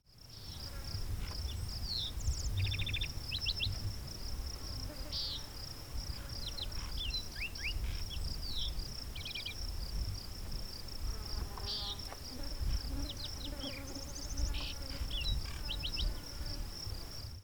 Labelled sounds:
Lark Sparrow (Chondestes grammacus)
- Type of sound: song
- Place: Apishapa WMA, Las Animas County, Colorado, United States
- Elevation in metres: 1600
- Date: 2016-06-10 19:10